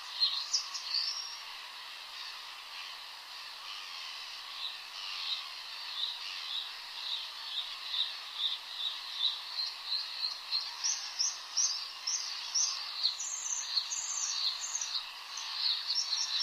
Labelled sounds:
Bluethroat (Luscinia svecica)
- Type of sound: song